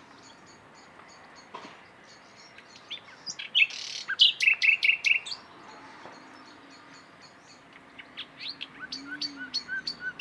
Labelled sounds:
Common Nightingale (Luscinia megarhynchos)
- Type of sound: song